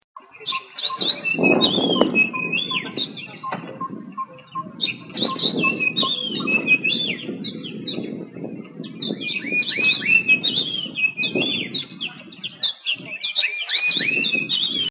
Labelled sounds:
White-browed Scrub Robin (Cercotrichas leucophrys)
- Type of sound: song
- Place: Kyaka-Bukoba Road (2), Tanzania
- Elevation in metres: 1162
- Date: 2010-05-30 11:08